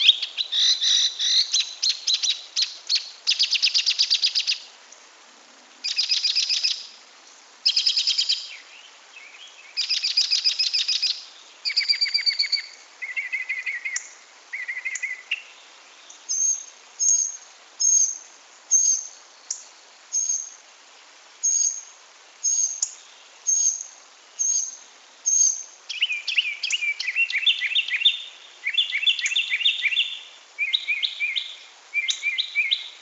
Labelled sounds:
Northern Mockingbird (Mimus polyglottos)
- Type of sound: song